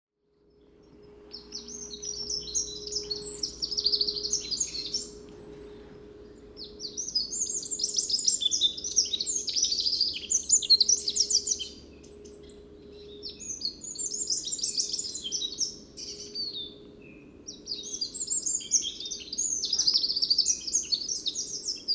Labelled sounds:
Eurasian Wren (Troglodytes troglodytes)
- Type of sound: song
- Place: Stange, Hedmark, Norway
- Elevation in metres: 150
- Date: 2020-02-19 11:23